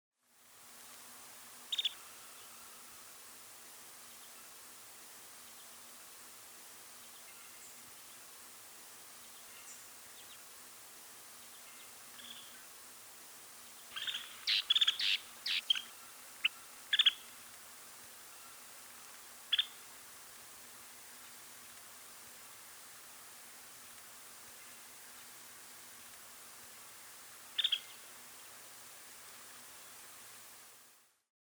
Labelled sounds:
Snow Bunting (Plectrophenax nivalis)
- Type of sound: flight call
- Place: Forest Road 152 area, off of Gunflint Trail, Superior National Forest (near Grand Marais), Cook County, Minnesota, United States
- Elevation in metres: 550
- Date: 2014-10-27 08:58